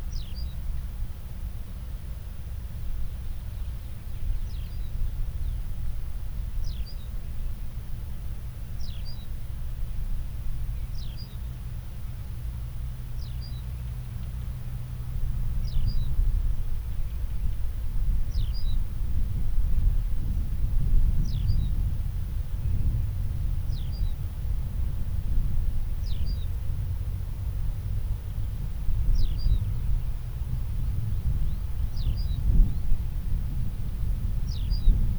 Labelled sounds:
Tawny Pipit (Anthus campestris)
- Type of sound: song